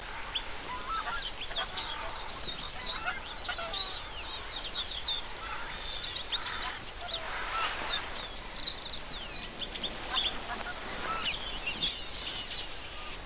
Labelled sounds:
Yellow-winged Blackbird (Agelasticus thilius)